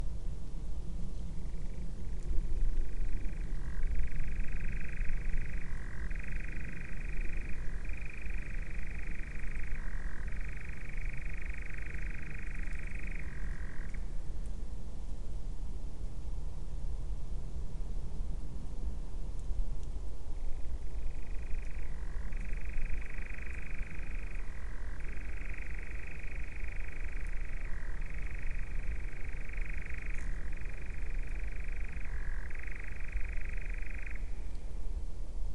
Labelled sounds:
European Nightjar (Caprimulgus europaeus)
- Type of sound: song
- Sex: male
- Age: adult
- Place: Bishops Wood, near Chipnall, Shropshire/Staffordshire, England, United Kingdom
- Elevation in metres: 140
- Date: 2023-05-24 22:30